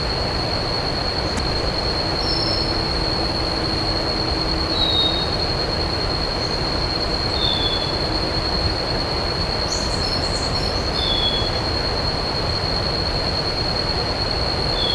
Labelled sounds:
Golden-tailed Sapphire (Chrysuronia oenone)